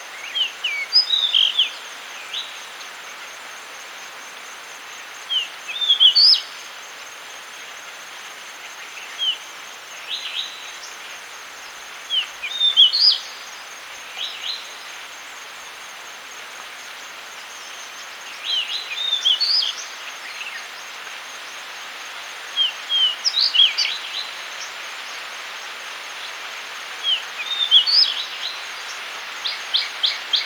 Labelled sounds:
Pied Bush Chat (Saxicola caprata)